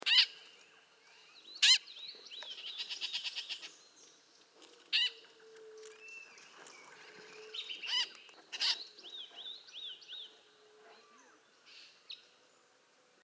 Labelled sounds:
Streak-backed Oriole (Icterus pustulatus)
- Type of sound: call
- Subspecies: microstictus
- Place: Pichilingue Road, Sinaloa, Mexico
- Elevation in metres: 200
- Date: 2019-04-18 07:34
- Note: nasal calls, a rasp, and a rattle